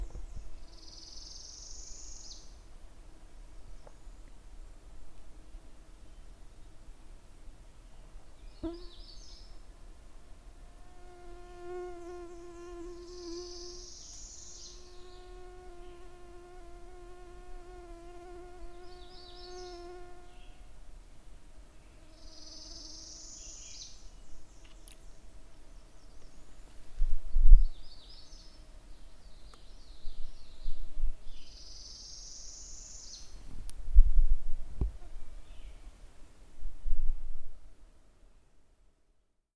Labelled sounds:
Northern Parula (Setophaga americana)
- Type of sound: song
- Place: Jacks Road, Canada
- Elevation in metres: 20
- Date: 2019-07-04 19:50